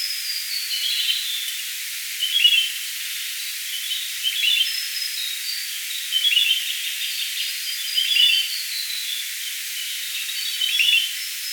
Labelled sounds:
Dapple-throat (Arcanator orostruthus)
- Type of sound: song